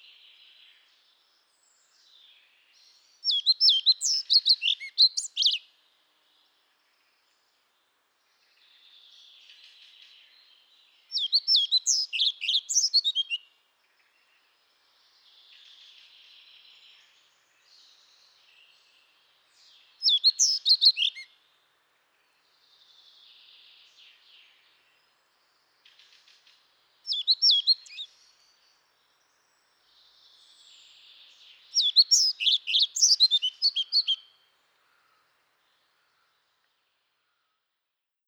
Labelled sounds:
European Pied Flycatcher (Ficedula hypoleuca)
- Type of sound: song